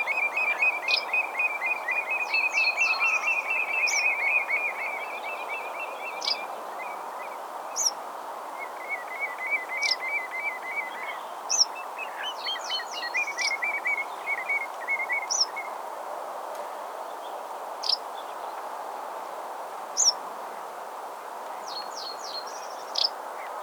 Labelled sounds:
White Wagtail (Motacilla alba)
- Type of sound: aberrant, call
- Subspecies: alba
- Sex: male
- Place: Viikki-Vanhankaupunginlahti, Helsinki, Uusimaa, Finland
- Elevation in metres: 0
- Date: 2022-04-29 10:10
- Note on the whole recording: Slightly aberrant, high-pitched "tsi-li" calls among more typical calls